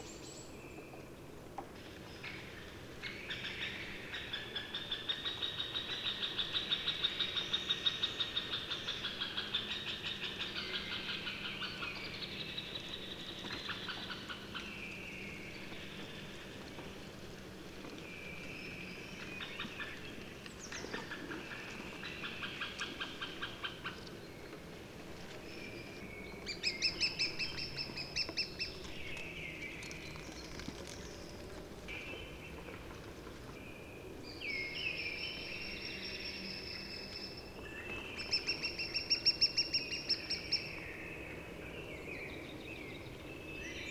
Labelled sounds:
Lesser Spotted Woodpecker (Dryobates minor)